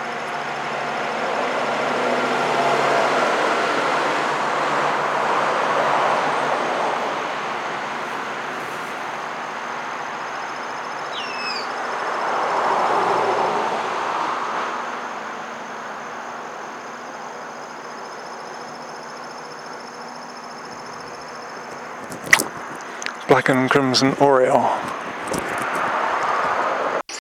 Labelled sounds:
Black-and-crimson Oriole (Oriolus cruentus)
- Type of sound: call